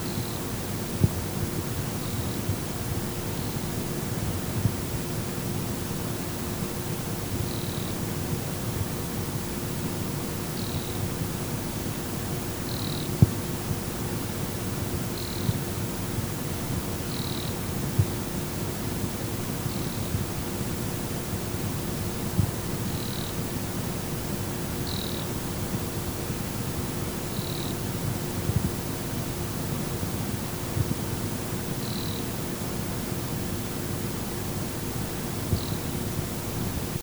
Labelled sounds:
Cactus Canastero (Pseudasthenes cactorum)
- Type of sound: call